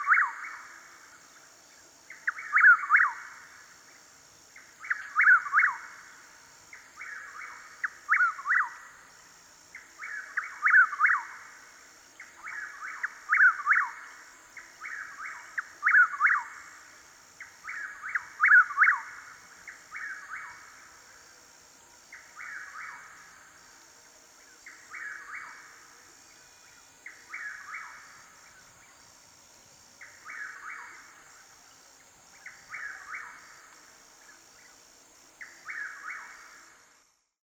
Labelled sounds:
Chuck-will's-widow (Antrostomus carolinensis)
- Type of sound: song